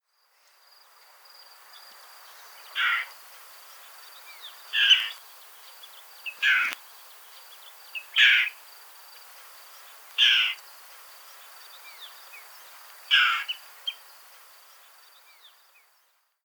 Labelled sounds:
Abyssinian Roller (Coracias abyssinicus)
- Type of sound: alarm call
- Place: Ille de Jata, Guinea-Bissau
- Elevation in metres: 0
- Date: 2020-01-18 07:29
- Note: 3 birds present